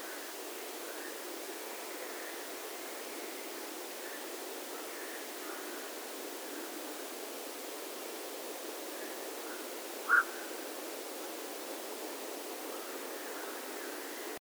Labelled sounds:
Black-crowned Night Heron (Nycticorax nycticorax)